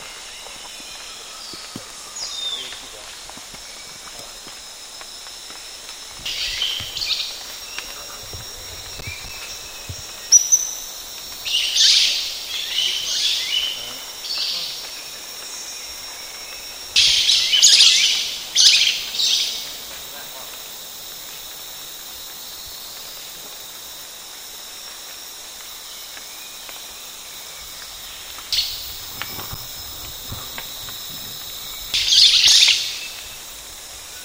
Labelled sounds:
Dusky Broadbill (Corydon sumatranus)
- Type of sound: call
- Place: Borneo Rainforest Lodge, Danum Valley, Sabah, Borneo, Malaysia
- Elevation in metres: 170
- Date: 2015-11-09 11:00